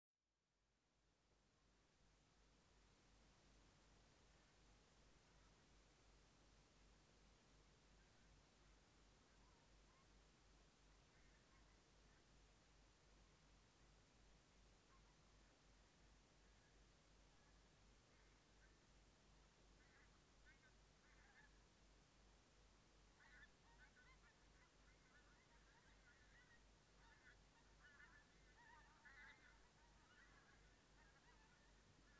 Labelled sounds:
Pink-footed Goose (Anser brachyrhynchus)
- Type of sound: nocturnal flight call
- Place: Rùm, Highland Council, Scotland, United Kingdom
- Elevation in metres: 10
- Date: 2022-09-16 00:35